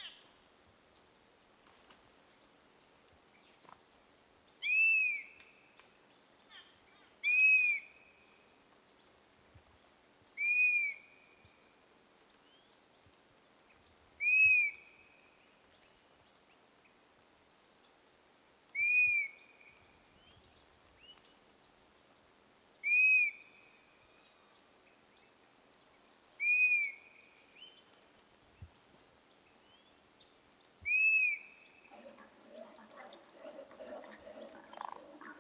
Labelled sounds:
Dusky-capped Flycatcher (Myiarchus tuberculifer)
- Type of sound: call